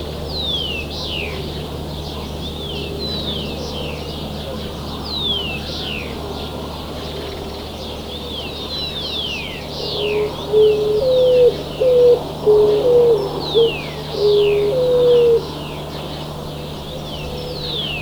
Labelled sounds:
West Peruvian Dove (Zenaida meloda)
- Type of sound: song